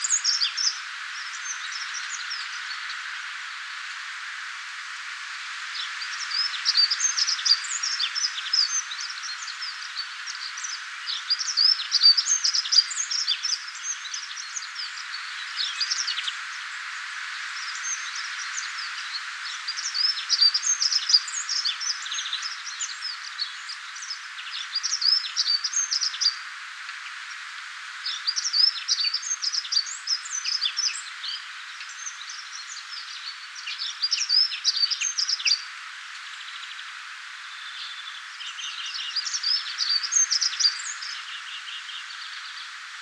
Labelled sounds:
Dunnock (Prunella modularis)
- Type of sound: song
- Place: Gedser, Danmarksgade, Denmark
- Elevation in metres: 8
- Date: 2009-05-09 09:09
- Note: Filtering option 'low and high pass' used in Audacity. In addition, a volume increase applied. At least two birds singing. Background also includes Sparrow sp./spp. (Passer sp./spp.) calling